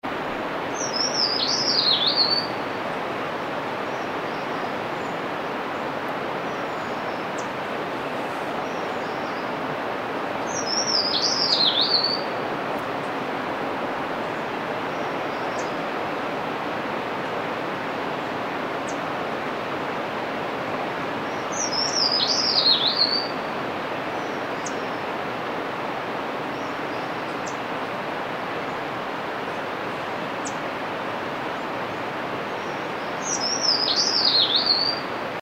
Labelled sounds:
Scaly-breasted Cupwing (Pnoepyga albiventer)
- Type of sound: call, song
- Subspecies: albiventer
- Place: Wangdue Valley, Bhutan
- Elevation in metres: 1800
- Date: 2012-11-08 10:30
- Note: One or two birds in open forest understory next to the road